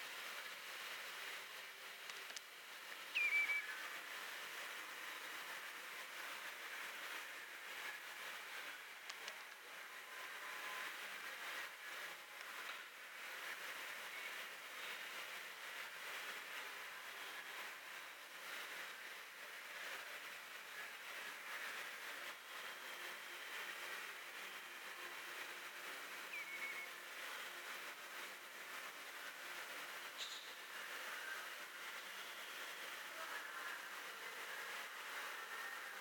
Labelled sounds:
Common Redshank (Tringa totanus)
- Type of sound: nocturnal flight call